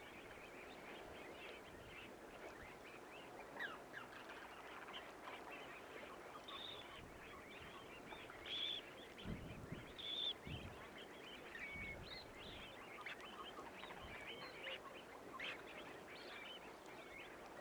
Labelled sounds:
Dunlin (Calidris alpina)